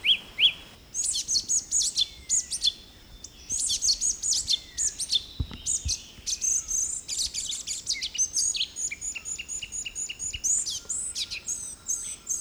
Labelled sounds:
Ochre-breasted Tanager (Chlorothraupis stolzmanni)
- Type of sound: song